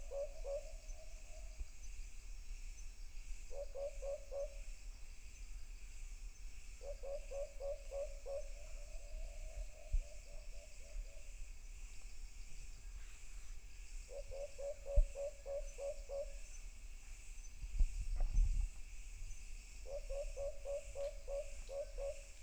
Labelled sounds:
Alor Boobook (Ninox plesseni)
- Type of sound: call